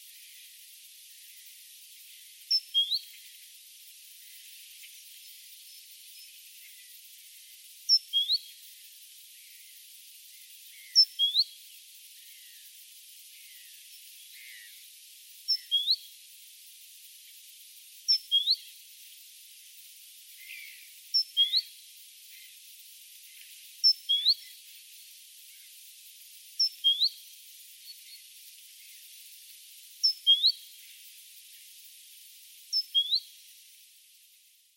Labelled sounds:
Great Tit (Parus major)
- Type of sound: call